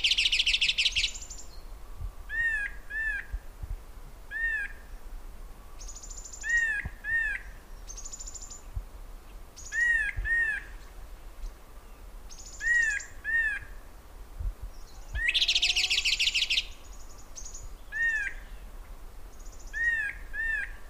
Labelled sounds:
Hoary-throated Barwing (Actinodura nipalensis)